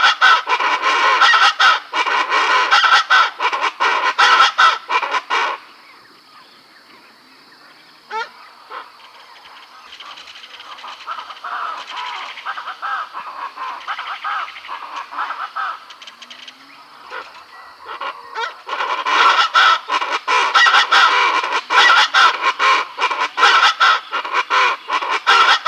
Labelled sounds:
Chaco Chachalaca (Ortalis canicollis)